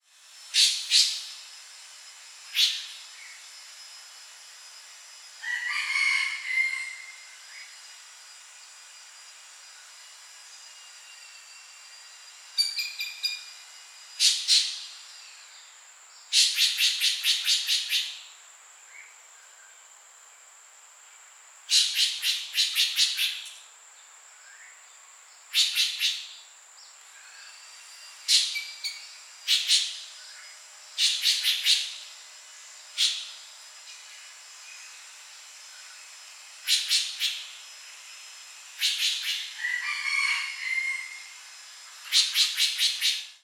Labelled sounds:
Crow-billed Drongo (Dicrurus annectens)
- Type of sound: call
- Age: juvenile
- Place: BirdLife International (Asia) Office, Singapore
- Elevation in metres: 10
- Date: 2022-03-18 13:30